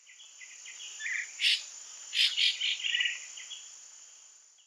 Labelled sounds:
Large Woodshrike (Tephrodornis virgatus)
- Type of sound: call
- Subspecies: hainanus
- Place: Phahom slope forest, Vientiane Province, Laos
- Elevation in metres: 900
- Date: 2022-05-02 10:30
- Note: A few calls